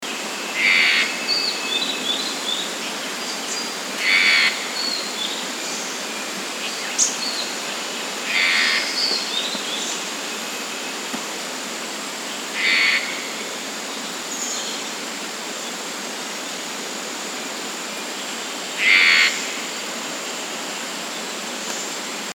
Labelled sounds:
Collared Treepie (Dendrocitta frontalis)
- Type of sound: call
- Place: Mishmi, nr Chidu (km10-12), Arunachal Pradesh, India
- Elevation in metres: 650
- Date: 2013-04-12 14:55
- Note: In tall bamboo. Not actually seen calling, but these calls immediately after a pair went just out of sight. Same bird(s) as on XC157897